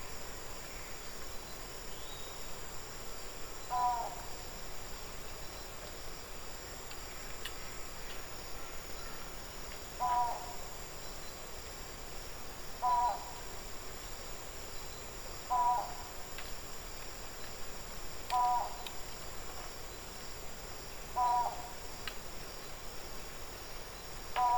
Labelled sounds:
Broad-billed Motmot (Electron platyrhynchum)
- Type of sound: song